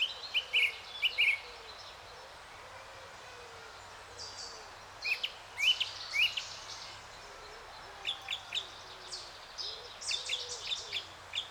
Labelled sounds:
Song Thrush (Turdus philomelos)
- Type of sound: song